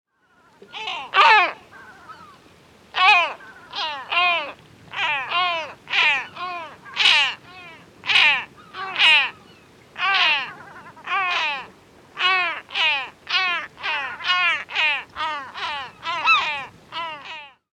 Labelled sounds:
Great Black-backed Gull (Larus marinus)
- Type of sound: alarm call
- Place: Colonsay, Scotland, United Kingdom
- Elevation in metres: 0
- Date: 1991-05-26 11:00